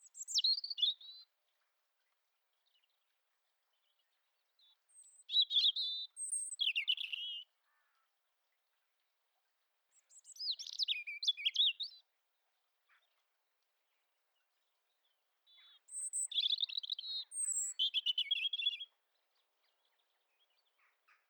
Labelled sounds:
European Robin (Erithacus rubecula)
- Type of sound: song